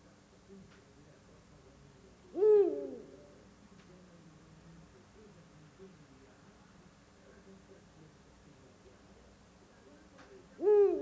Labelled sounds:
Eurasian Eagle-Owl (Bubo bubo)
- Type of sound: song